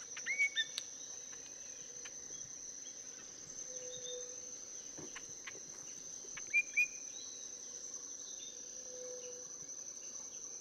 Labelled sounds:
Velvet-fronted Grackle (Lampropsar tanagrinus)